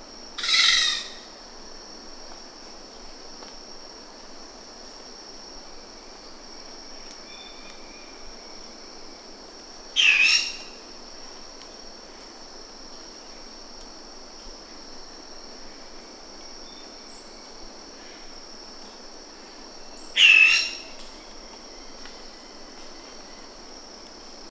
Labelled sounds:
Vogelkop Bowerbird (Amblyornis inornata)
- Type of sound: call